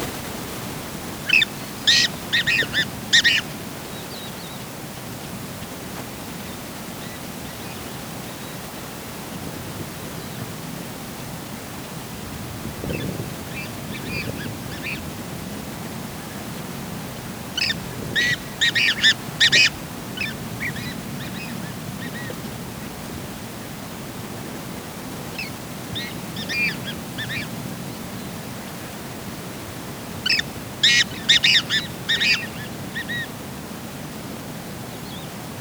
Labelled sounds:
Black Francolin (Francolinus francolinus)
- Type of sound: song
- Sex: male
- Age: adult
- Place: Kuş cenneti kuş gözlem kulesi, Silifke, Mersin, Turkey
- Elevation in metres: 0
- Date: 2023-05-06 06:30